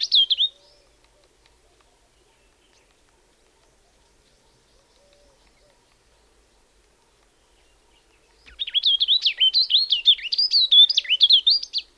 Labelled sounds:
Rufous-vented Grass Babbler (Laticilla burnesii)
- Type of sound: song